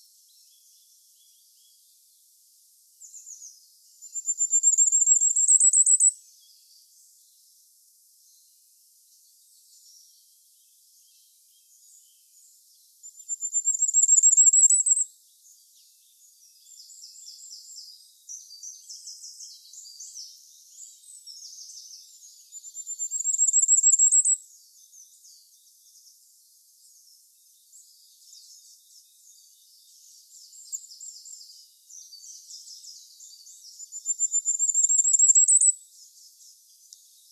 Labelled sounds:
Common Firecrest (Regulus ignicapilla)
- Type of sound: song